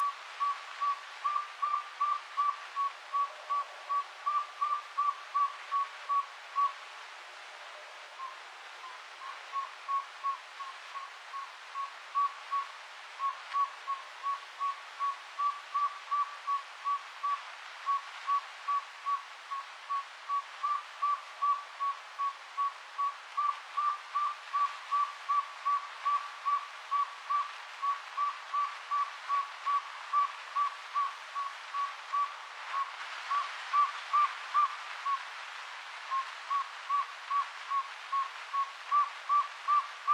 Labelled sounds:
Northern Saw-whet Owl (Aegolius acadicus)
- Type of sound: song
- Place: Syosset area, Nassau County, New York, United States
- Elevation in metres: 70
- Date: 2017-02-18 04:30
- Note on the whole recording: NSWO singing in response to my whistled impression of a NSWO song. Singing from an area of thickets comprised of a considerable shrub layer. Few trees greater than 20' tall. Some white pine but dominantly deciduous. Bird may have been sitting in a white pine, or perhaps just behind it. Seemed to be singing from about 12'-15' up. Absolutely perfect listening conditions: 30F and still with clouds. Recording made with Olympus VN 8100 PC and Sennheiser MKE 300 mic. Amplified and high pass filter applied. Cropped to remove some erroneous noises by me